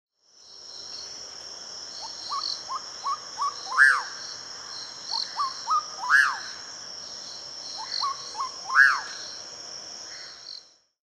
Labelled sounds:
Pauraque (Nyctidromus albicollis)
- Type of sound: song
- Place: Metropolitan Park, Panama city, Panama
- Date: 2015-03-08 05:00